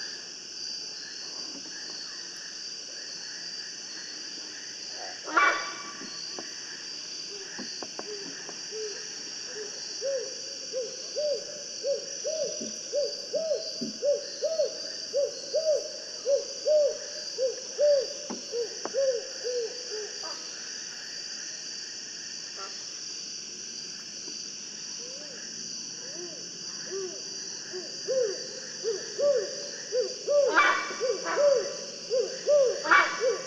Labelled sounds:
White-crowned Hornbill (Berenicornis comatus)
- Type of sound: call